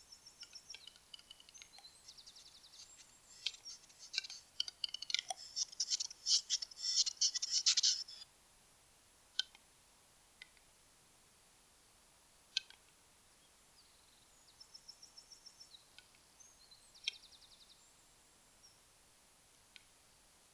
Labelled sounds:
Western Capercaillie (Tetrao urogallus)
- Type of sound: song